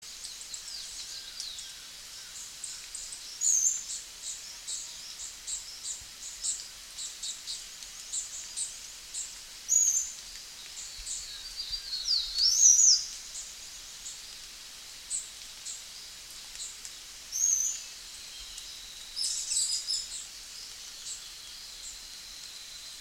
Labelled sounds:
Crested Becard (Pachyramphus validus)
- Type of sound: song
- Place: Agrião, Parque Nacional da Serra do Itajaí, Presidente Nereu, Santa Catarina, Brazil
- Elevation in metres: 440
- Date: 2009-10-11